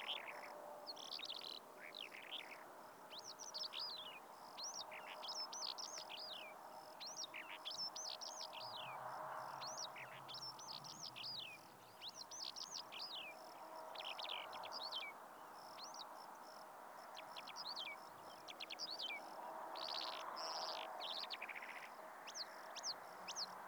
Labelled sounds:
Calandra Lark (Melanocorypha calandra)
- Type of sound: song